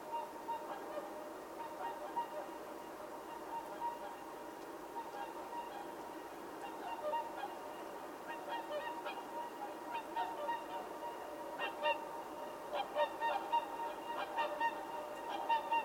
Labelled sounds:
Whooper Swan (Cygnus cygnus)